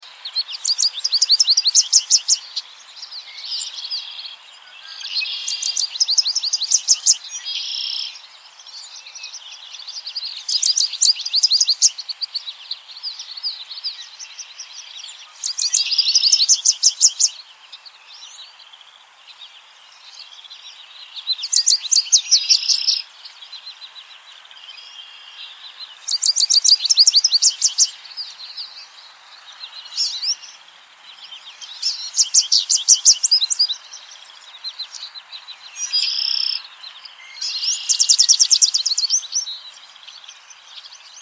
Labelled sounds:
American Goldfinch (Spinus tristis)
- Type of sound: call, song
- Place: Wolf Road Prairie (near Chicago), Cook County, Illinois, United States
- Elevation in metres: 200
- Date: 2014-05-10 06:00
- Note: early spring dawn chorus in a prairie habitat that has a small wetland area and is part of a greenway system that includes oak savanna/prairie and mixed deciduous forest This prairie is directly surrounded by suburban development and is adjacent to a busy street. There are many species in this short recording and identities of any of them would be appreciated. The loudest song is, I think, an American Goldfinch, and that is where you all come in. Birds have regional dialects and the online databases have birds from all over the world, which have different dialects than the birds I hear around here. This bird sounds a bit like a goldfinch, yet then again it doesn't. Thanks for your help